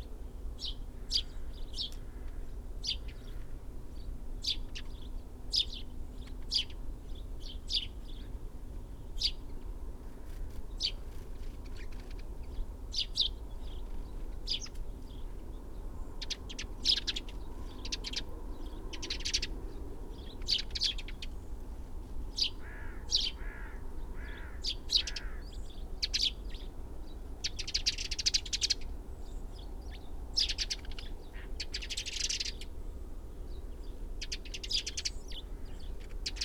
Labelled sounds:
Eurasian Tree Sparrow (Passer montanus)
- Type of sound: call